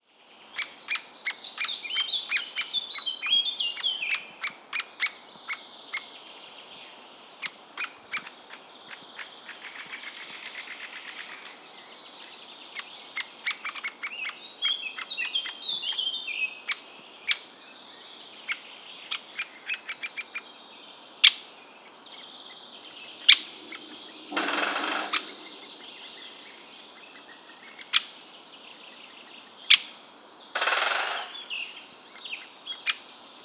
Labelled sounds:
Great Spotted Woodpecker (Dendrocopos major)
- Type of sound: begging call, call, drumming
- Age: adult, juvenile
- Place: Viikki-Vanhankaupunginlahti, Helsinki, Uusimaa, Finland
- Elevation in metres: 0
- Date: 2021-06-11 06:15
- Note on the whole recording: Begging calls from a juvenile in nest; calls, drummings and pecking from adult